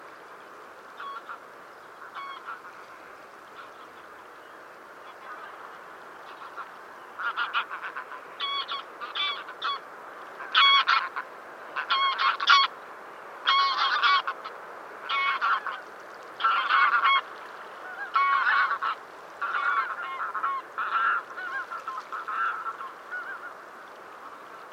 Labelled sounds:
Greylag Goose (Anser anser)
- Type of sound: flight call
- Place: Vannavalen, Karlsøy, Troms, Norway
- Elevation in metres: 2
- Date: 2015-08-16 06:00